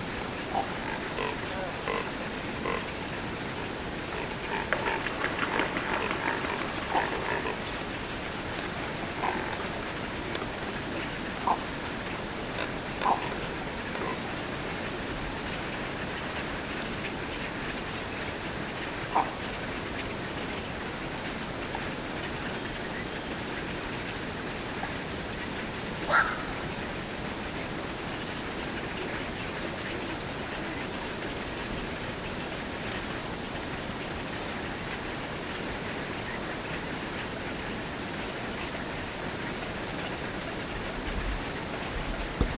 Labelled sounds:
Neotropic Cormorant (Nannopterum brasilianum)
- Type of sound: call